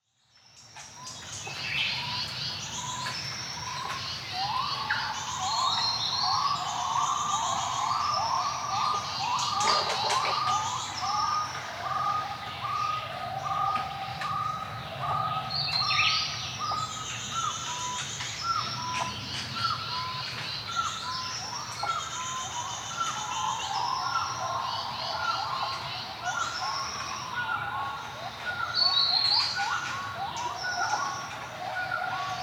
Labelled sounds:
Bar-backed Partridge (Arborophila brunneopectus)
- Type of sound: song
- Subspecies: brunneopectus
- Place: Phu Khieo Wildlife Sanctuary, Thailand
- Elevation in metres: 850
- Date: 2017-12-06 05:30